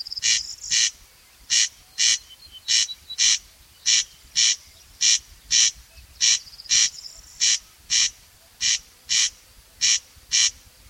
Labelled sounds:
Corn Crake (Crex crex)
- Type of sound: song